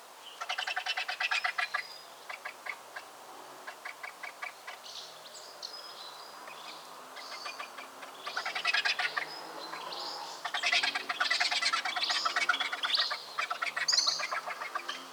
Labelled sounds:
Griffon Vulture (Gyps fulvus)
- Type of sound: call
- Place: Parque Nacional de Monfragüe (near Torrejón el Rubio), Cáceres, Extremadura, Spain
- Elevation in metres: 260
- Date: 2018-07-01 07:00